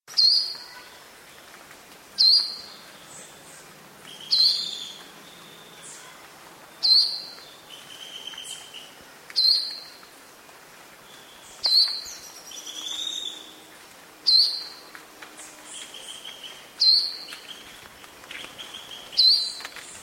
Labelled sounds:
Plain-brown Woodcreeper (Dendrocincla fuliginosa)
- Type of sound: alarm call
- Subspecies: ridgwayi
- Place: Milpe, Pichincha, Ecuador
- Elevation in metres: 1200
- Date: 2014-11-08 09:00
- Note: In secondary forest rather low